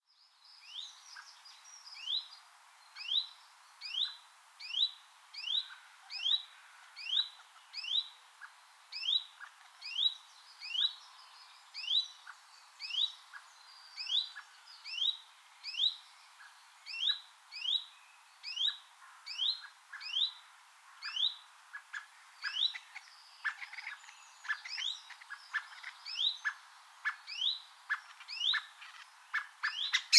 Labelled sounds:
Common Blackbird (Turdus merula)
- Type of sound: alarm call
- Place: Heide-Ruesdorf, Dithmarschen, Schleswig-Holstein, Germany
- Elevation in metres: 7
- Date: 2012-07-15
- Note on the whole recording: in my garden. The Chiffchaff begins alarming, the Blackbird follows. Maybe a cat was the reason (sound was trapped!)